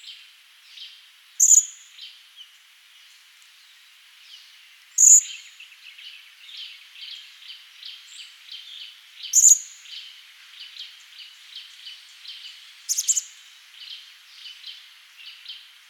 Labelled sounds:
Blue-crowned Hanging Parrot (Loriculus galgulus)
- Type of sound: call